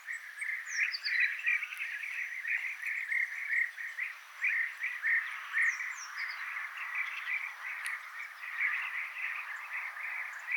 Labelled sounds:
European Bee-eater (Merops apiaster)
- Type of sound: flight call